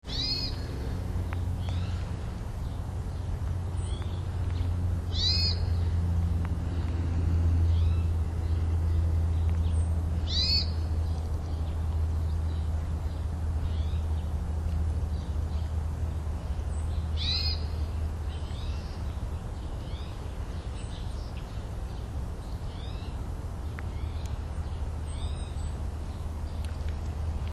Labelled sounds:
Hermit Thrush (Catharus guttatus)
- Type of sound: call
- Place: Glendenning Rd, Victoria, British Columbia, Canada
- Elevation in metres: 60
- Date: 2010-11-08 11:10